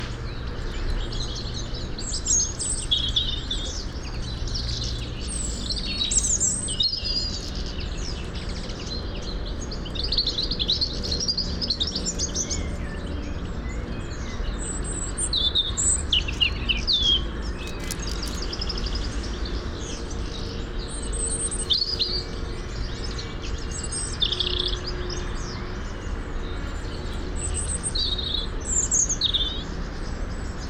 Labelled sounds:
European Robin (Erithacus rubecula)
- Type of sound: song
- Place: Ireland (near Cobh), Cork, County Cork, Ireland
- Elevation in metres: 30
- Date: 2021-02-04 9:00